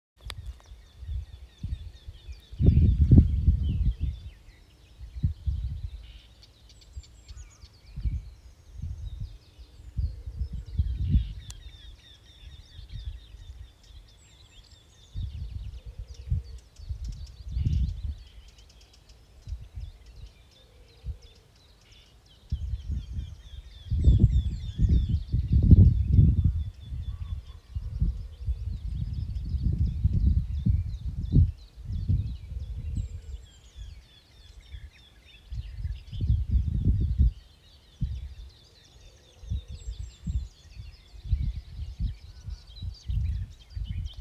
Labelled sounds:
Eurasian Wryneck (Jynx torquilla)
- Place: Česká Lípa, Česká Lípa, Liberecký kraj, Czech Republic
- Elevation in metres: 240
- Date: 2021-05-09 08:30
- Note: Trying to identify hi-pitched repetitive calls at 0:00, 0:10, 0:21, 0:33. I am pretty sure that it's not kestrel as it came from multiple places in dense bush. I'll be glad for any help